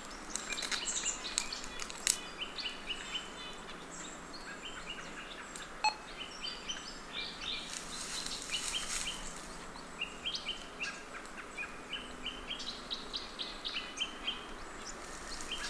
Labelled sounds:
Red Crossbill (Loxia curvirostra)